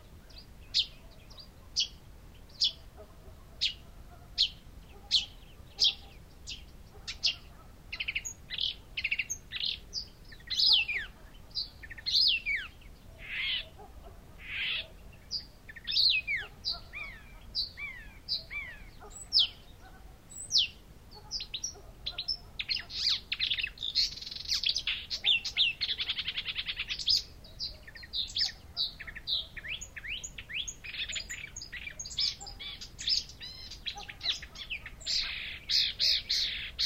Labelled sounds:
Marsh Warbler (Acrocephalus palustris)
- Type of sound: song